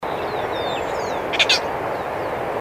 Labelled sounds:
Austral Blackbird (Curaeus curaeus)
- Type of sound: call
- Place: 2kmS Pichidangui, Chile
- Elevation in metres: 30
- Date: 2008-10-11 07:30